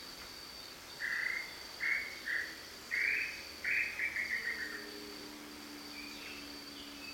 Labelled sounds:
Tataupa Tinamou (Crypturellus tataupa)
- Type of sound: song
- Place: Lajeado, Lajeado, Rio Grande do Sul, Brazil
- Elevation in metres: 60
- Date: 2014-01-11 09:00